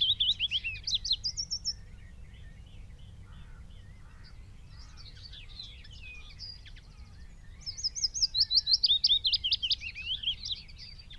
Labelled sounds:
Willow Warbler (Phylloscopus trochilus)
- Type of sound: song